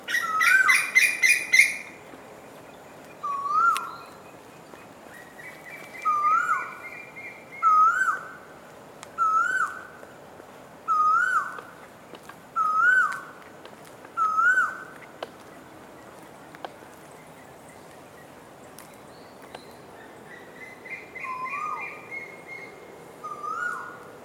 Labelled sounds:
Asian Koel (Eudynamys scolopaceus)
- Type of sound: call
- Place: Satay by the Bay, Singapore
- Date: 2019-04-02 06:08
- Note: The bird giving the "koel" call is the same individual as the recording by me posted one minute apart. The bird with the loud fever pitch call was initially further away but came clsoe to investigate the "koel" call bird